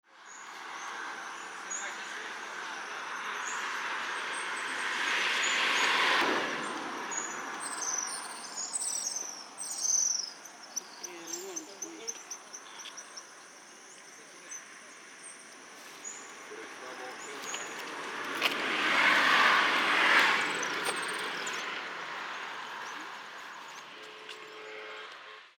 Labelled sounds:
Mangrove Sunbird (Anthreptes gabonicus)
- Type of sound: call
- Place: Ankasa NR, Ghana
- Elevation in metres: 100
- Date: 2017-11-07 16:03